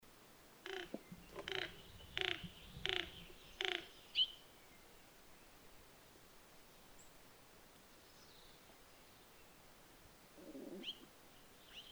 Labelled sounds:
Greater Roadrunner (Geococcyx californianus)
- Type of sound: bill rattle (rapid series)
- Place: Paradise Cemetery, Chiricahua Mountains, Cochise County, Arizona, United States
- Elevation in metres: 1600
- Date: 2014-08-03 07:31
- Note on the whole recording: two rapid series of thrums, the second one louder